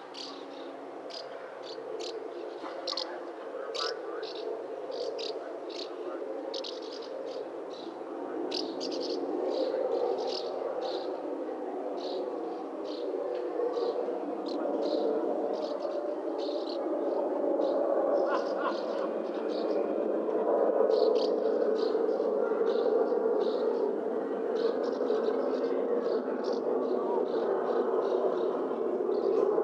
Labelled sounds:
Common House Martin (Delichon urbicum)
- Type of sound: flight call